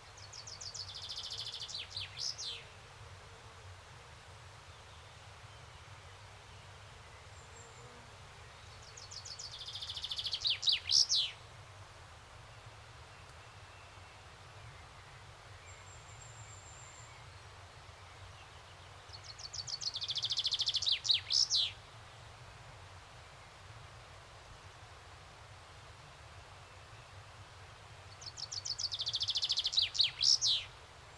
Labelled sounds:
Common Chaffinch (Fringilla coelebs)
- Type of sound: song